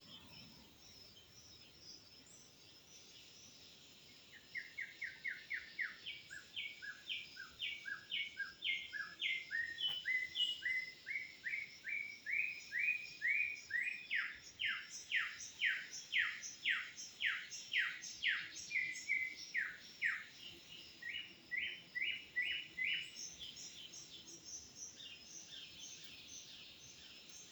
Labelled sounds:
Olive Tanager (Chlorothraupis frenata)
- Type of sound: dawn song, song
- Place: Kotsimba Lodge - Carabaya, Puno, Peru
- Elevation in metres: 400
- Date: 2023-09-11 06:00